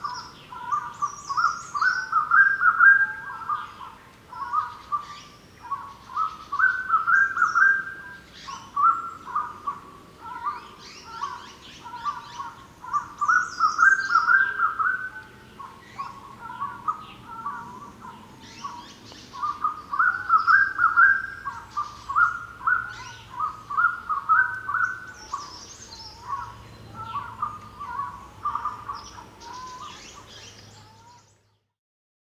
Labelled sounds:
Striated Laughingthrush (Grammatoptila striata)
- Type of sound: song